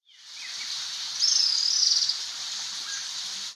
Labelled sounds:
Ecuadorian Tyrannulet (Phylloscartes gualaquizae)
- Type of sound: song
- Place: Abra Patricia road, San Martín, Peru
- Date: 2007-12-31 08:30
- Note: ID certainty 100%. (Archiv. tape 524 side A track 7 seq. B)